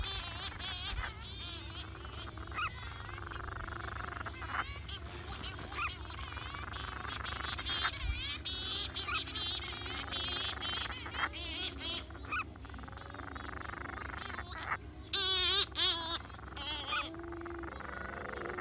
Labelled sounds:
Monteiro's Storm Petrel (Hydrobates monteiroi)
- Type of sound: song
- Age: adult
- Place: Praia, Açores, Portugal
- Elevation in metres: 10
- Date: 2022-07-25 23:00